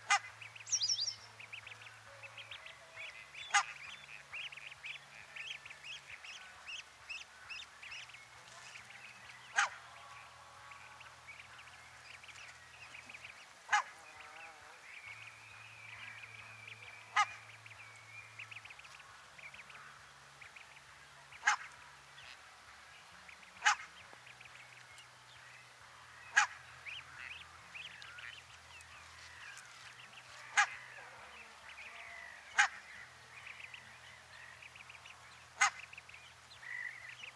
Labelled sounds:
Barnacle Goose (Branta leucopsis)